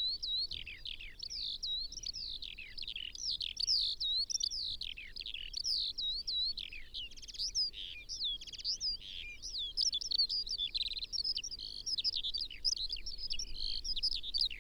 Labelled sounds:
Eurasian Skylark (Alauda arvensis)